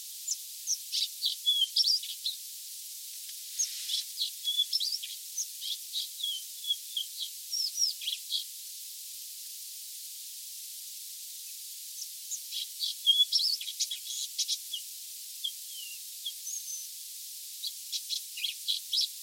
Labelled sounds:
Sabota Lark (Calendulauda sabota)
- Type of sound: song